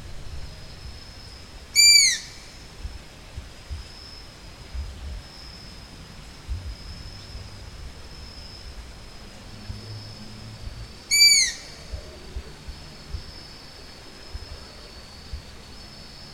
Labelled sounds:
Striped Owl (Asio clamator)
- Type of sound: call